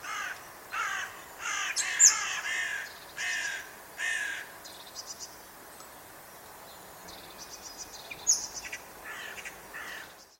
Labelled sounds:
Carrion Crow (Corvus corone)
- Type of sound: flight call
- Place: Brederolaan, Eindhoven, Noord-Brabant, Netherlands
- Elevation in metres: 20
- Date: 2022-04-14 13:33